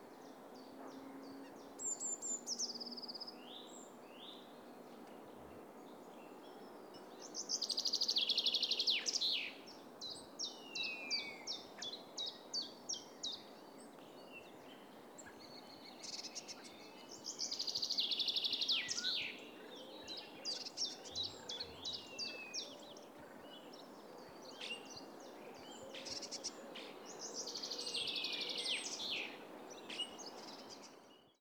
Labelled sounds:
Common Chaffinch (Fringilla coelebs)
- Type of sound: song